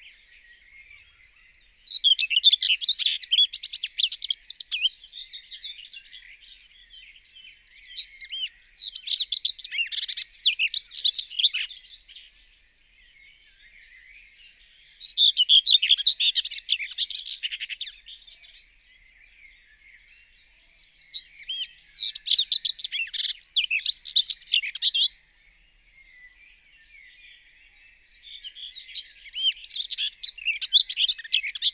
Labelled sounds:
Common Whitethroat (Curruca communis)